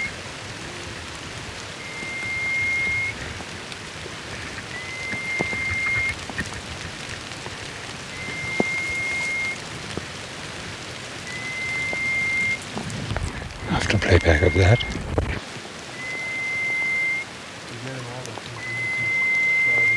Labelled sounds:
Bicolored Antpitta (Grallaria rufocinerea)
- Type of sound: song